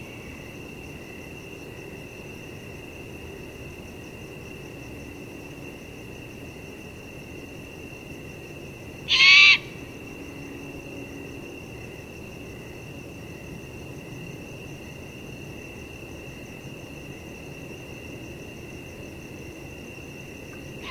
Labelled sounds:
Great Horned Owl (Bubo virginianus)
- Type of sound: begging call